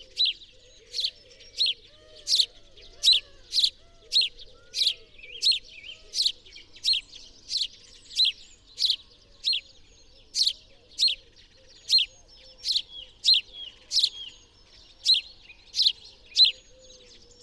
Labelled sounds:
Eurasian Tree Sparrow (Passer montanus)
- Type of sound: call